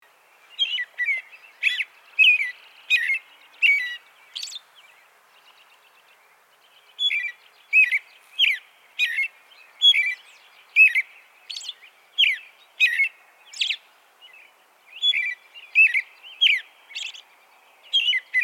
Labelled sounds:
American Robin (Turdus migratorius)
- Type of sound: song
- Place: Dordt College Prairie, Sioux, Iowa, United States
- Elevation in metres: 440
- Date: 2013-04-03 06:22
- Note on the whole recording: Singing before dawn from a maple tree at the edge of a parking lot. Recorded with Olympus LS-10S and Sennheiser ME66